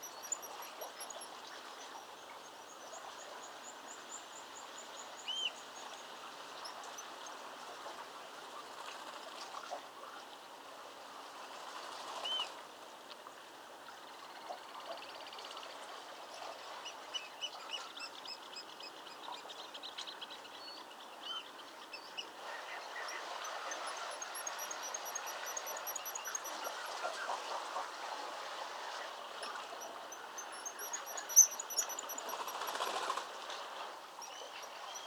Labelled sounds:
Black Guillemot (Cepphus grylle)